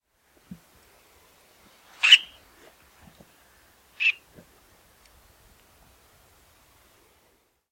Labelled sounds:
Rock Sandpiper (Calidris ptilocnemis)
- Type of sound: call
- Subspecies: ptilocnemis
- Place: St. Paul Island, Alaska, United States
- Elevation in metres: 4
- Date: 2012-08-27 12:05